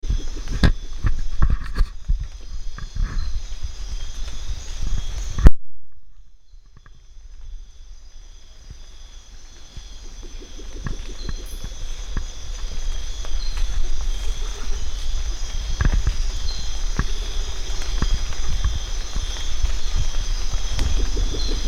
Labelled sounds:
Spectacled Owl (Pulsatrix perspicillata)
- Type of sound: song
- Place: Villano River, Pastaza, Ecuador
- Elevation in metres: 230
- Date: 2008-06-16 20:26